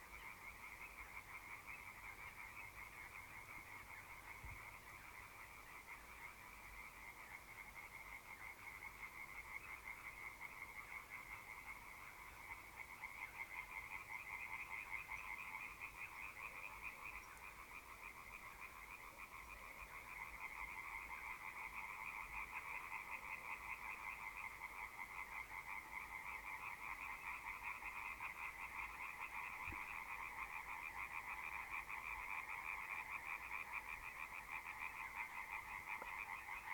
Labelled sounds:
Spotted Crake (Porzana porzana)
- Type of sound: song